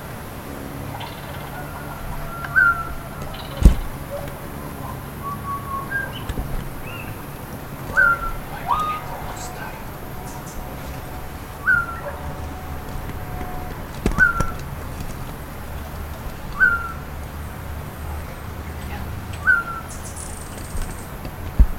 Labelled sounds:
Niceforo's Wren (Thryophilus nicefori)
- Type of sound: song